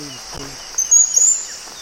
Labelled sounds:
Great Hanging Parrot (Loriculus stigmatus)
- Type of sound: call
- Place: Tapakolintang, Sulawesi (near Kotamobagu/Dumoge Bone), Indonesia
- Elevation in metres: 200
- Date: 2014-09-15 09:00